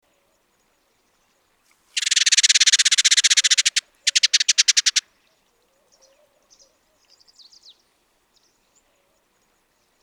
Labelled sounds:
Village Indigobird (Vidua chalybeata)
- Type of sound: call
- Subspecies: ultramarina
- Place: Jemma Valley, Ethiopia
- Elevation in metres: 1500
- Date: 2014-12-20 08:30
- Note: calls from a male bird perched on top of a small bush in open scrub above a rocky stream